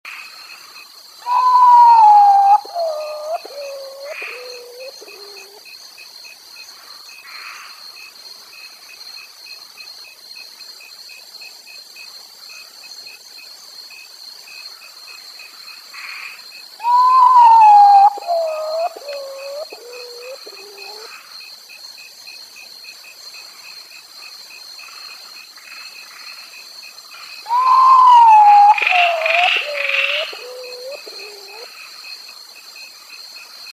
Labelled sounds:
Common Potoo (Nyctibius griseus)
- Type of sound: song
- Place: Itiquira, Itiquira, Mato Grosso, Brazil
- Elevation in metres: 550
- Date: 2010-04-04 19:00